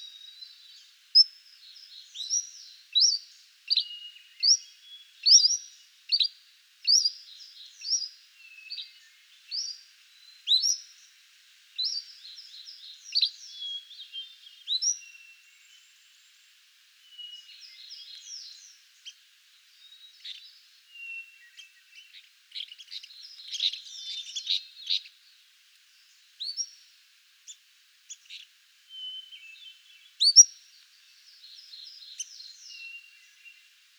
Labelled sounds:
Cordilleran Flycatcher (Empidonax occidentalis)